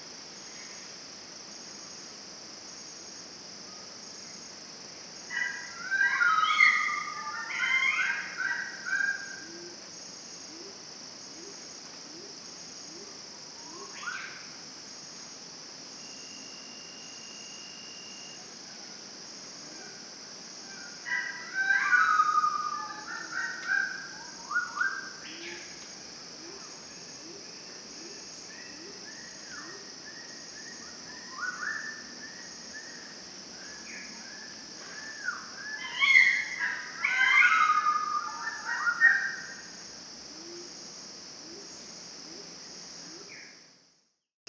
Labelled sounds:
Dusky Megapode (Megapodius freycinet)
- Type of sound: song